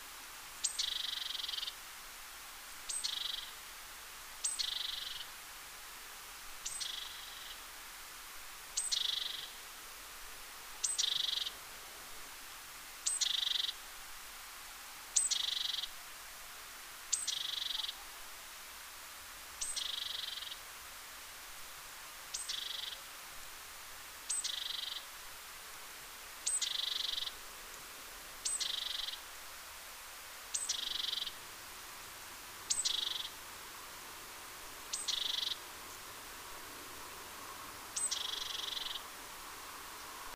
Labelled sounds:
Great Tit (Parus major)